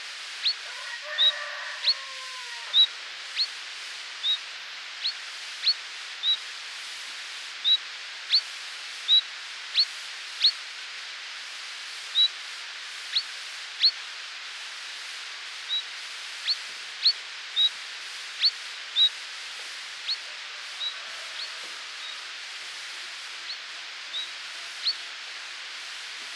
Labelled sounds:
Crimson-fronted Cardinal (Paroaria baeri)
- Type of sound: dawn song